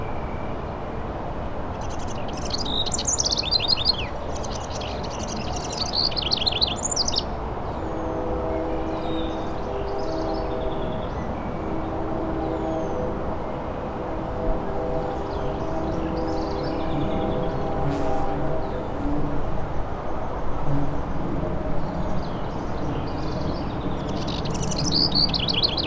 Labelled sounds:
House Wren (Troglodytes aedon)
- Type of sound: song
- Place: Poudre Trail - Riverbend Ponds, Fort Collins, Larimer Cty., Colorado, United States
- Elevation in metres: 1495
- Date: 2012-04-25 08:30
- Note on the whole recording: this is a continuation of file XC103333. Some distant train and plane noise